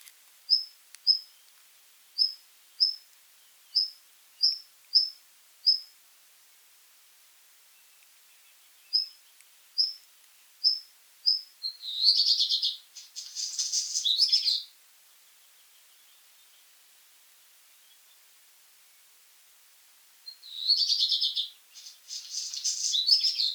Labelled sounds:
Black Redstart (Phoenicurus ochruros)
- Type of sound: alarm call, song
- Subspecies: gibraltariensis
- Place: Vesancy, Ain, France
- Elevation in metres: 1400
- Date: 2014-04-23 06:30
- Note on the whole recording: Sings inside a refuge, where it is probably nesting